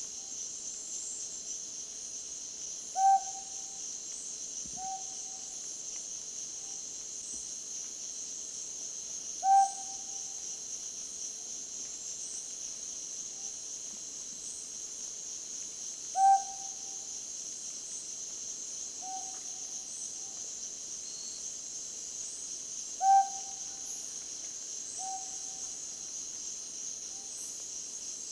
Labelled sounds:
Pemba Scops Owl (Otus pembaensis)
- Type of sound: song